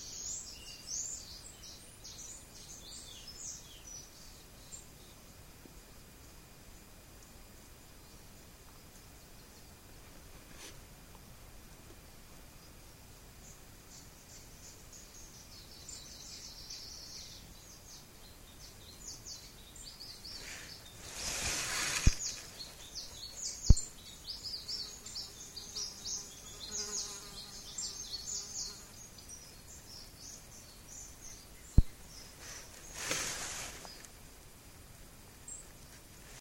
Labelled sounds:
Golden-fronted Whitestart (Myioborus ornatus)
- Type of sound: song